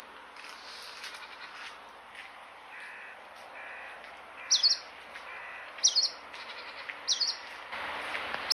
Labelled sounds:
Hume's Leaf Warbler (Phylloscopus humei)
- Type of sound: call
- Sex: male
- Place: Western Lawns (near Eastbourne), East Sussex, England, United Kingdom
- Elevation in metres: 10
- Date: 2022-01-22 08:00
- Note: Edited in Audacity. Trimmed/high-pass-filter/normalised -3 decibels This short piece of audio was extracted from a video I took on my phone. This individual was gleaning insects from the foliage and vocalising. It was first recorded at this site close to Eastbourne on 14th January 2022 and was last recorded 18th April 2022. On my visit it only called but it was noted singing later in spring. It was found with tit flock but when I got to see it, it was foraging alone. There was mixed bushes and trees along this busy path